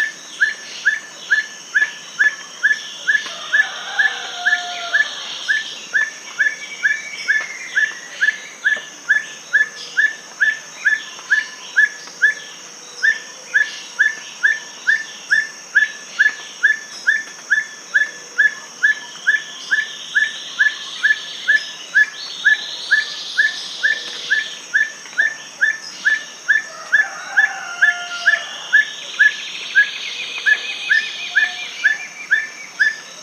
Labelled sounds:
Black Bushbird (Neoctantes niger)
- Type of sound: song